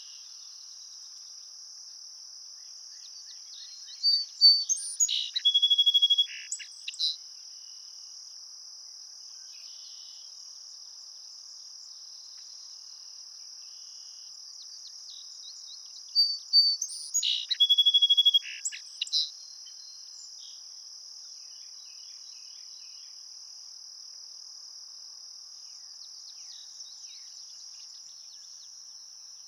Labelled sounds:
Song Sparrow (Melospiza melodia)
- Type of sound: song